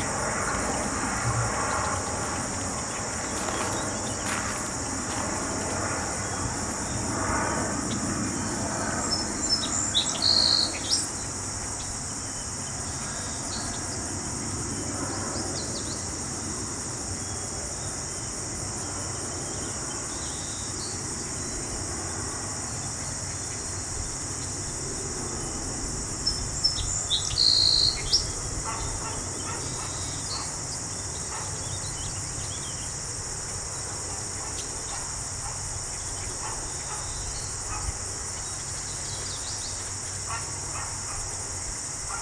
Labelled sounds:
Song Sparrow (Melospiza melodia)
- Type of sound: song